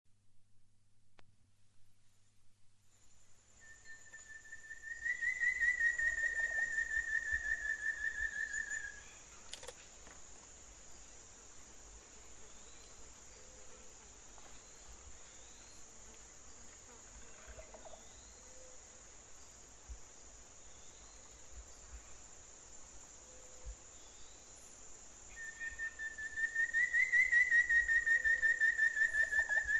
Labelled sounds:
Rufous-fronted Antthrush (Formicarius rufifrons)
- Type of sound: song
- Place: Manu Wildlife Centre, Madre de Dios, Peru
- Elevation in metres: 250
- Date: 2005-11-04 08:00